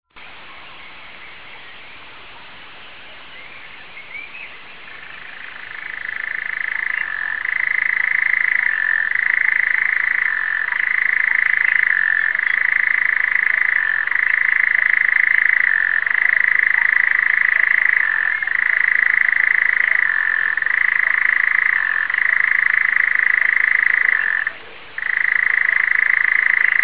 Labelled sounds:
European Nightjar (Caprimulgus europaeus)
- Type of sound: song
- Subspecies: meridionalis
- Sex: male
- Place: Ogledaloto, Strelcha, Pazardzhik Province, Bulgaria
- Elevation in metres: 600
- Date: 2013-06-09 21:14
- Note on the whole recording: Recording made with LG GSM